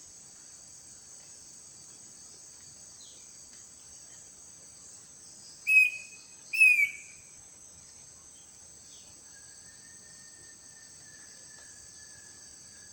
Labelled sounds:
Chestnut-backed Antbird (Poliocrania exsul)
- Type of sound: song